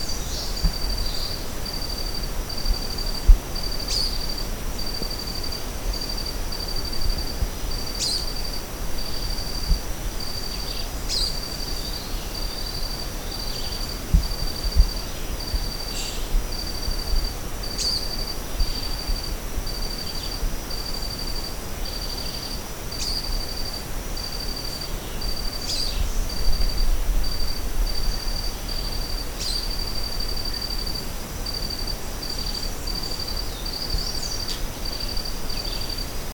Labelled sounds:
Restinga Tyrannulet (Phylloscartes kronei)
- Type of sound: call